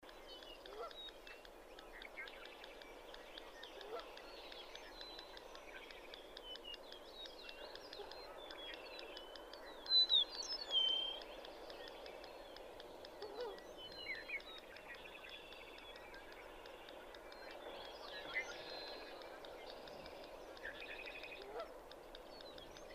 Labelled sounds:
Yellow Rail (Coturnicops noveboracensis)
- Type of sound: song
- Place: Delmarva Peninsula (near Chincoteague), Accomack County, Virginia, United States
- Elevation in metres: 0
- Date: 2021-05-07 06:03